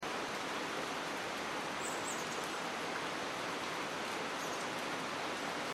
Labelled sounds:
Andean Emerald (Uranomitra franciae)
- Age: adult
- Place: Casa de vista alta. Mindo, Pichincha, Ecuador
- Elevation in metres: 1400
- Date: 2020-03-11 17:00